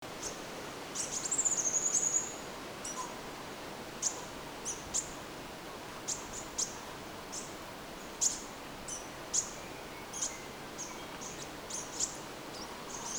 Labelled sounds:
Black-throated Sunbird (Aethopyga saturata)
- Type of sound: call, song
- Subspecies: wrayi
- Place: Bukit Fraser, border of Pahang and Selangor, Malaysia
- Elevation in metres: 1300
- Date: 2009-09-26 08:30